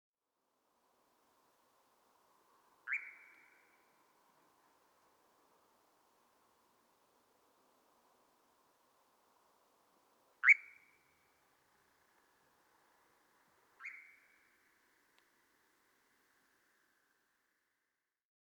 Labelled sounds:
European Nightjar (Caprimulgus europaeus)
- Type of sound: call, song
- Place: Klevaberget, Mölltorp, Västergötland, Sweden
- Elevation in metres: 160
- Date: 2016-06-04 23:57